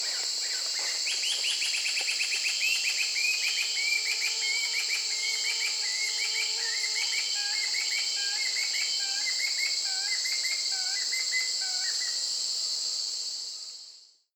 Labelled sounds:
Brown-banded Puffbird (Notharchus ordii)
- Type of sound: song
- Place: Reserva Natural Palmarí, Rio Javarí, AM, Brazil
- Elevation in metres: 79
- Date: 2020-10-09 09:30